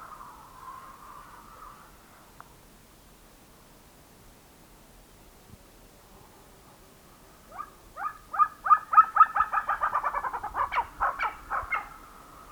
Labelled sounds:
Tibetan Snowcock (Tetraogallus tibetanus)
- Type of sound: call